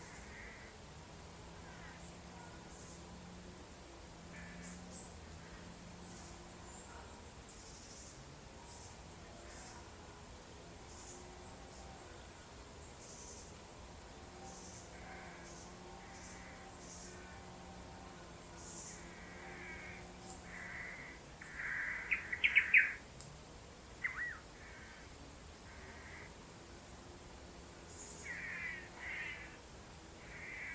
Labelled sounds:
Blue Manakin (Chiroxiphia caudata)